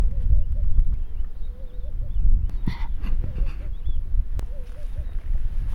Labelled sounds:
Laughing Dove (Spilopelia senegalensis)
- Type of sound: song
- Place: Aït Ben Haddou, Province de Ouarzazate, Drâa-Tafilalet, Morocco
- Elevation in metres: 1300
- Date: 2019-03-24 10:00